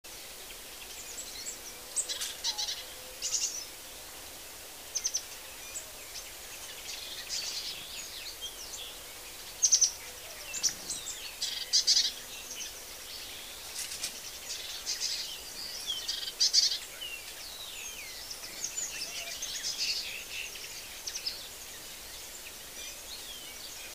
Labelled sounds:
Eurasian Blue Tit (Cyanistes caeruleus)
- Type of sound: call
- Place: arroyo algarbe, hinojos, huelva, andalucía, Spain
- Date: 2016-02-17
- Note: Grabado en un arroyo con un hilo de agua corriente, tupido de zarzas y con algunos álamos dispersos dentro de la maleza. Hace de linde entre un trigal y un olivar